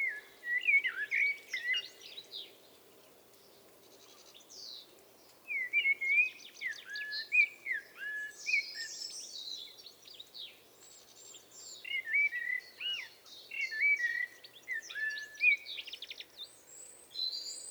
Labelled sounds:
Common Blackbird (Turdus merula)
- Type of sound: song